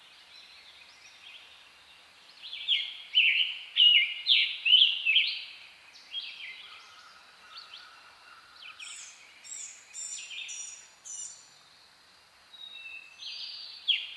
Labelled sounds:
Scarlet Tanager (Piranga olivacea)
- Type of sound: song